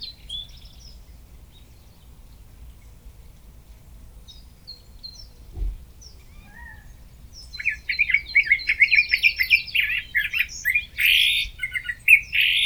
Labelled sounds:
Curve-billed Thrasher (Toxostoma curvirostre)
- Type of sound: song